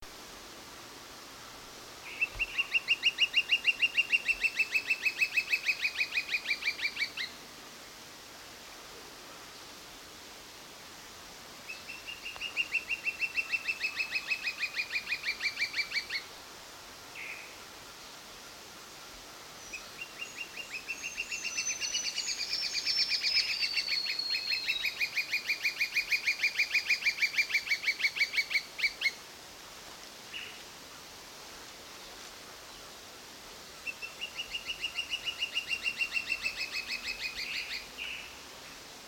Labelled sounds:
Planalto Woodcreeper (Dendrocolaptes platyrostris)
- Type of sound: song
- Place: Lajeado, Lajeado, Rio Grande do Sul, Brazil
- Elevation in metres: 60
- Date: 2014-08-24 09:00